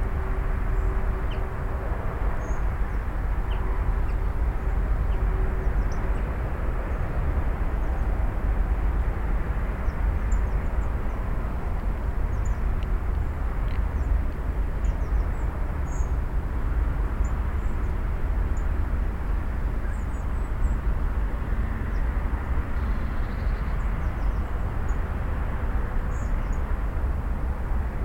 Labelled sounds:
Common Firecrest (Regulus ignicapilla)
- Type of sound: call